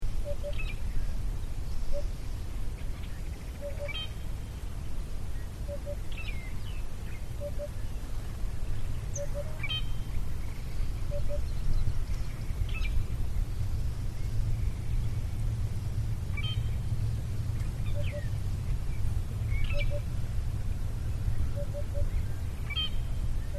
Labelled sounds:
African Hoopoe (Upupa africana)
- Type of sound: call
- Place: Kruger Park, Ehlanzeni, Mpumalanga, South Africa
- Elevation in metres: 400
- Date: 2010-08-05 07:00
- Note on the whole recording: Early morning in southern part of Kruger National Park (accessed from Nelspruit). Open woodland; bird in lower storey. Recorded with Zoom H2 in mp3, level normalizer applied